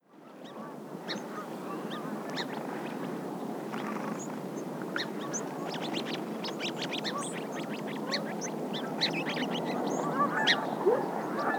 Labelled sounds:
Song Sparrow (Melospiza melodia)
- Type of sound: call
- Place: Bosque del Apache NWR, United States
- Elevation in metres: 1400
- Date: 2017-11-03 7:52
- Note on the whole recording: The main "Vimp" call is the Song Sparrow, but there are a lot of other sounds here. Recorded with Marantz PMD 661 and Sennheiser ME 62 with Roché 24-inch parabola